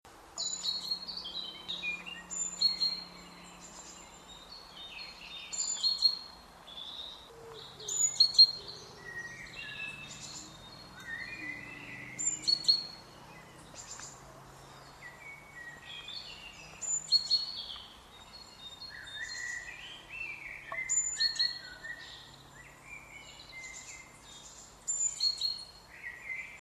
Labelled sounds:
Common Chaffinch (Fringilla coelebs)
- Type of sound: call
- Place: Konigstuhl Heidelberg, Germany
- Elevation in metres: 500
- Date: 2018-05-12 18:30